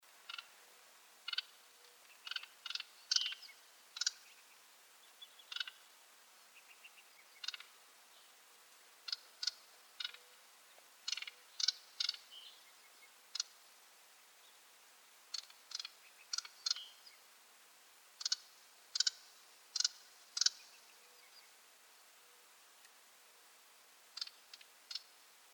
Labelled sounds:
Wrentit (Chamaea fasciata)
- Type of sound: call
- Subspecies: henshawi
- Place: Arrastre Creek at 3N03, San Bernardino Mountains, San Bernardino, California, United States
- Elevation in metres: 1700
- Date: 2000-07-09 07:55